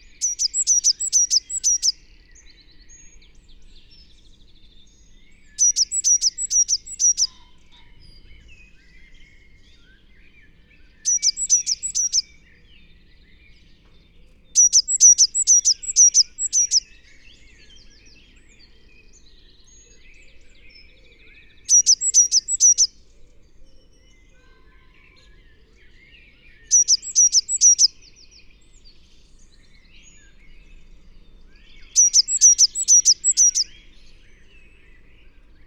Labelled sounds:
Eurasian Blue Tit (Cyanistes caeruleus)
- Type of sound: call